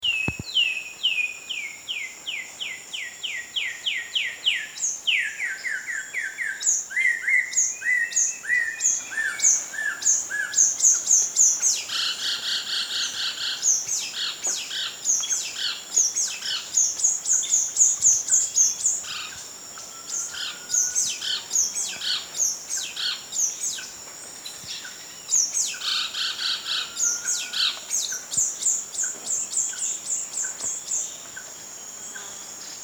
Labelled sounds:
Lemon-spectacled Tanager (Chlorothraupis olivacea)
- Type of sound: song
- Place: Carepa, Antioquia-Finca la Alborada, Colombia
- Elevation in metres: 500
- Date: 2017-04-08 13:30